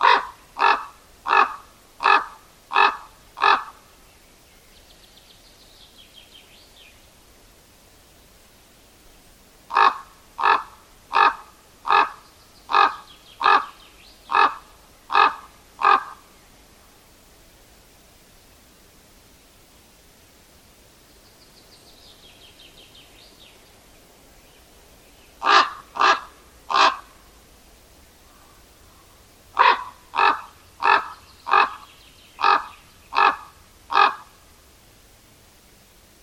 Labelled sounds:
Northern Raven (Corvus corax)
- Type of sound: call